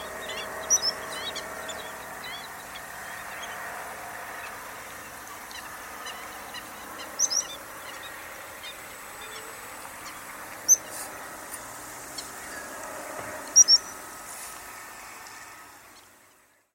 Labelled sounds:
Common Sandpiper (Actitis hypoleucos)
- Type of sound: call
- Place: Paul de Lagos, Lagos, Faro, Portugal
- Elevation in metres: 30
- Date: 2022-08-24 11:37